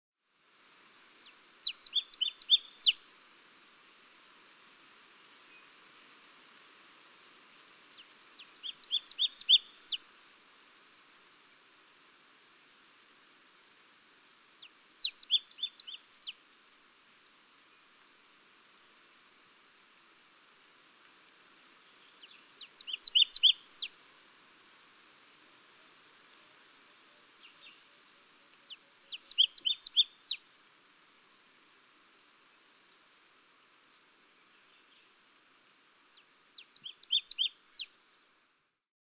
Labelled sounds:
Striped Pipit (Anthus lineiventris)
- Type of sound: song
- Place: Mutinondo Wilderness area, Northern Province, Zambia
- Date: 2016-09-12 07:30